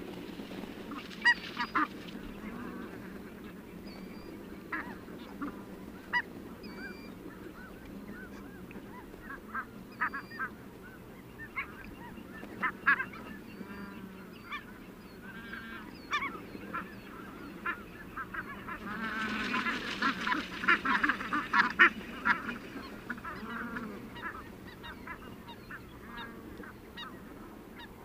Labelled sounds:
Ross's Goose (Anser rossii)